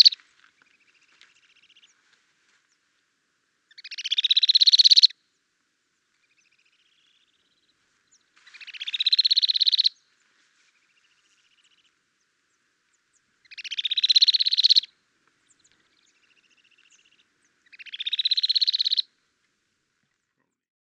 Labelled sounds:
Cordilleran Canastero (Asthenes modesta)